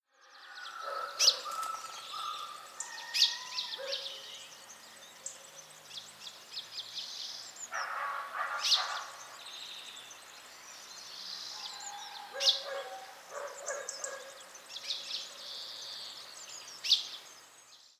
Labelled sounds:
Common Chaffinch (Fringilla coelebs)
- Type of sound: call
- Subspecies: spodiogenys
- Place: Forêt de Rafraf, Rafraf, Ras Jebel, Gouvernorat de Bizerte, Tunisia
- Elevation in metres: 40
- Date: 2015-11-12 08:00